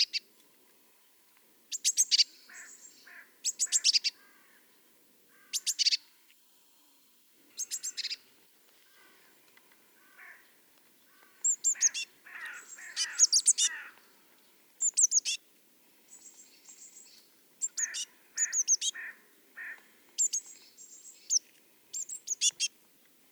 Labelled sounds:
Eurasian Blue Tit (Cyanistes caeruleus)
- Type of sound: song